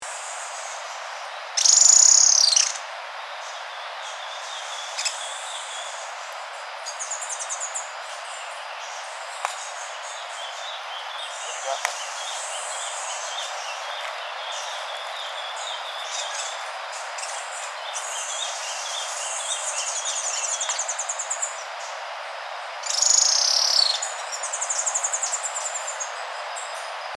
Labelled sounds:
Ecuadorian Tyrannulet (Phylloscartes gualaquizae)
- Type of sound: song
- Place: Old Loja-Zamora road, Zamora-Chinchipe, Ecuador
- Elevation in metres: 1300
- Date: 2007-12-23 10:00